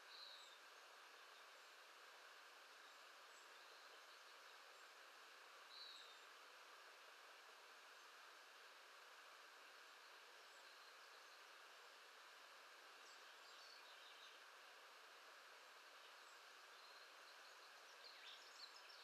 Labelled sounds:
Eared Quetzal (Euptilotis neoxenus)